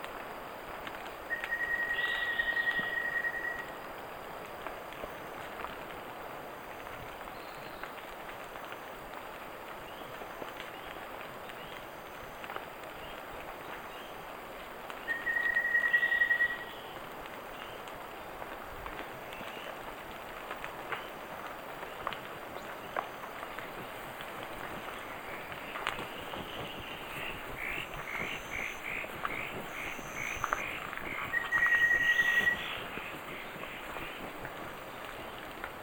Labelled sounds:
Rufous-fronted Babbler (Cyanoderma rufifrons)
- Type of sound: song